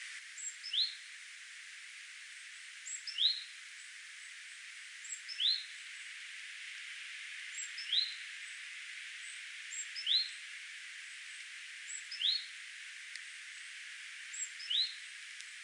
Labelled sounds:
Great Tit (Parus major)
- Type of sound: call
- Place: Siebentischwald, Augsburg, Bavarian Swabia, Bavaria(katta 1), Germany
- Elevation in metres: 500
- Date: 2016-02-10 09:00